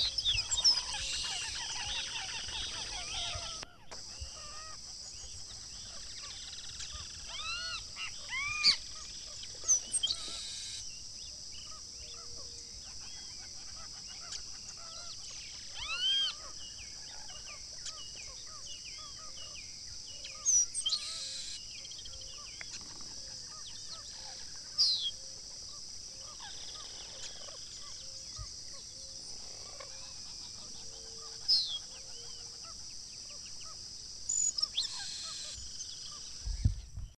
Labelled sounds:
Chestnut-capped Blackbird (Chrysomus ruficapillus)